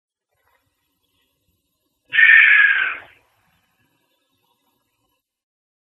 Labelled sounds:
Golden-green Woodpecker (Piculus chrysochloros)
- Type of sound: song
- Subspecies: laemostictus
- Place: Floresta Ombrófila de Transição, Mata da Água Fria, Guaraí, Tocantins, Brazil
- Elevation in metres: 280
- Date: 2014-03-14 09:00